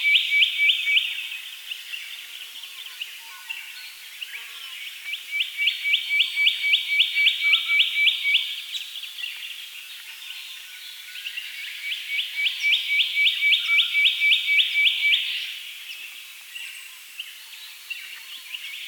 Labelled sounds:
Spotted Quail-thrush (Cinclosoma punctatum)
- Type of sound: song